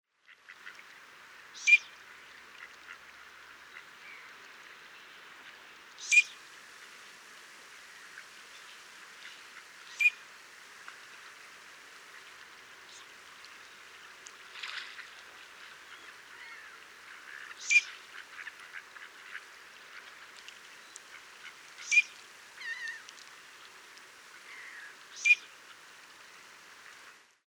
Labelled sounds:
Eurasian Teal (Anas crecca)
- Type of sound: song
- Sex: male
- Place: Middle Vistula, Tarchomin, Warsaw, Poland
- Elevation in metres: 70
- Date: 2020-01-17 14:00